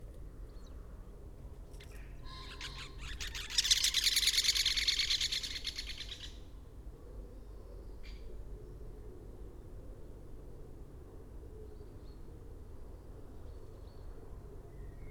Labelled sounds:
Great Spotted Woodpecker (Dendrocopos major)
- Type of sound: call
- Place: Ryedale District (near West Heslerton), North Yorkshire, England, United Kingdom
- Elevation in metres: 170
- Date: 2015-04-10 07:45
- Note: Great spotted woodpecker calls ... not filtered ... parabolic ... three birds in constant motion in the canopy ... don't know if this was display or or a territory dispute